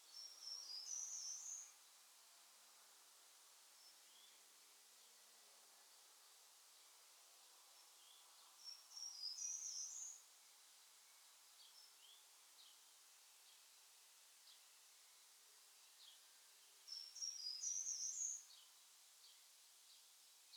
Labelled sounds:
Short-toed Treecreeper (Certhia brachydactyla)
- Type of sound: song